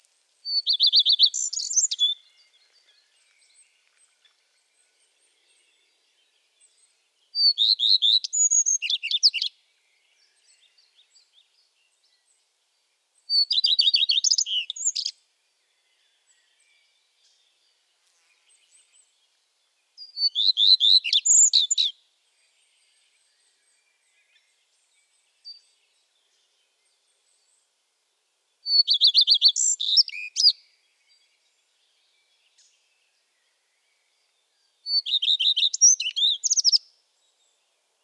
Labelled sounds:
Common Redstart (Phoenicurus phoenicurus)
- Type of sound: song
- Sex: male
- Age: adult
- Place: Offenbach (near Langen (Hessen)), Darmstadt, Hessen, Germany
- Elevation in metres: 100
- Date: 2023-05-07 10:00